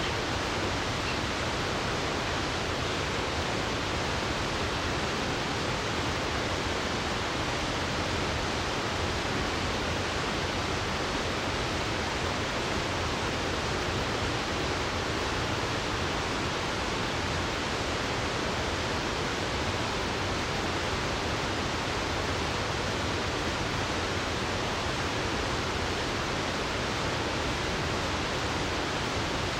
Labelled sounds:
Colombian Mountain Grackle (Macroagelaius subalaris)